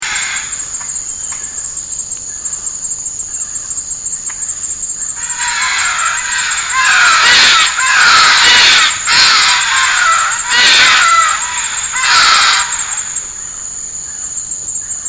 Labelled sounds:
Red-throated Caracara (Ibycter americanus)
- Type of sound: song
- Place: Sachavacayoc Lodge, Tambopata, Peru
- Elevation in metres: 270
- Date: 2003-09-22 16:00